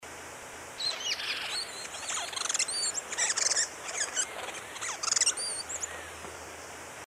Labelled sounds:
Crested Becard (Pachyramphus validus)
- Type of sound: call, song
- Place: Serra do Camin, Petrolina, Pernambuco, Brazil
- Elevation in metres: 470
- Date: 1998-02-03 17:35
- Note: DCB 213-21A